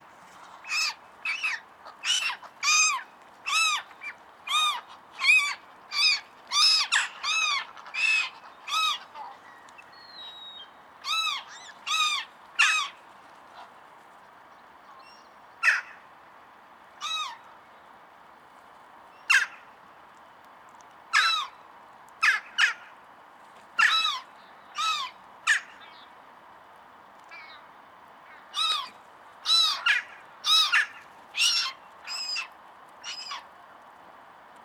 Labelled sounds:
Black-headed Gull (Chroicocephalus ridibundus)
- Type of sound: call
- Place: Rotterdam, Government of Rotterdam, Zuid-Holland, Netherlands
- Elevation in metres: 0
- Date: 2012-11-23 11:00
- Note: 1e cy